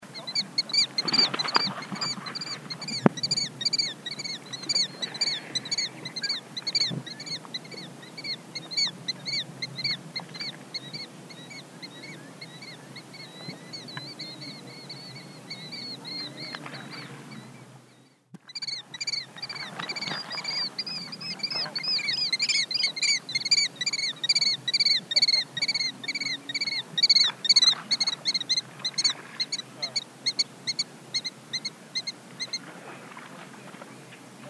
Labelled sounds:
Killdeer (Charadrius vociferus)
- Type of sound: alarm call, call
- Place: Lake Meredith, Crowley County, Colorado, United States
- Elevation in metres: 1300
- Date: 2013-05-13 16:20
- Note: Bird circling overhead. Noise below 100 Hz filtered, signal amplified several dB, and a gap of about 20 seconds removed